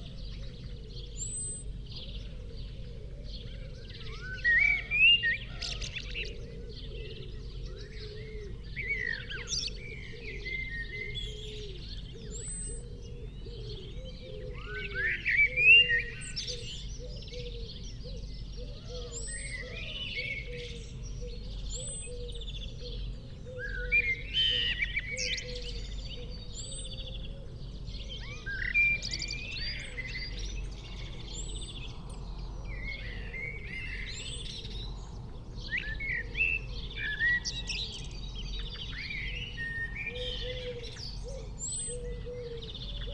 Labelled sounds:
Common Blackbird (Turdus merula)
- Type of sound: song